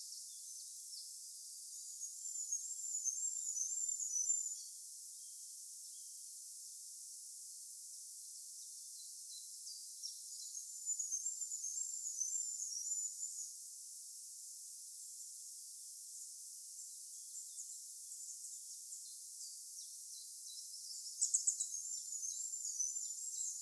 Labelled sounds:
Goldcrest (Regulus regulus)
- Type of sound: song